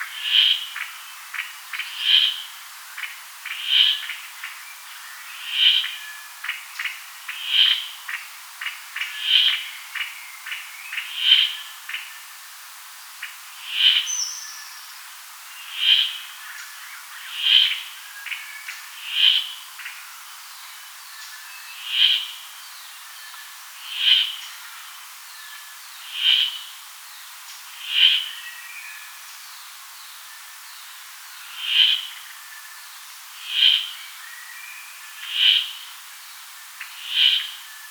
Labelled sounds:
Dark Batis (Batis crypta)
- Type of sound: song
- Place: Dibililo camp, Mafwemiro forest, Mpwapwa, Dodoma Region, Tanzania
- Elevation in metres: 1972
- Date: 2019-06-10 06:46